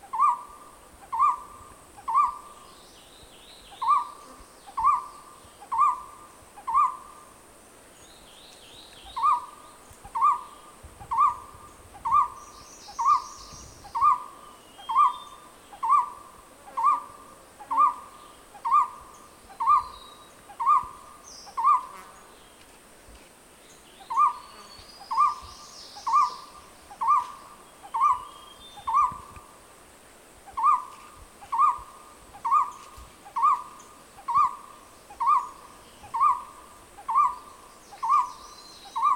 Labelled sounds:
Golden-throated Barbet (Psilopogon franklinii)
- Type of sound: song